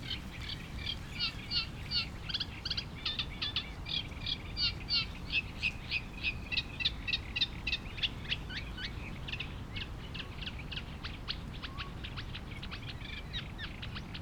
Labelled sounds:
Eurasian Reed Warbler (Acrocephalus scirpaceus)
- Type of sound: song